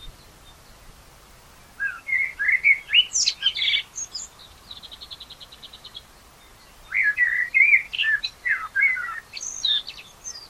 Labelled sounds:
Common Blackbird (Turdus merula)
- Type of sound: song